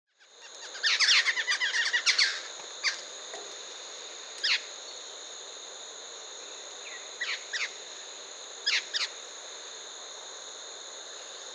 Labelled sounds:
Orange-billed Babbler (Argya rufescens)
- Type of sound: call
- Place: Kudawa area, Sri Lanka
- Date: 2016-03-31 8:00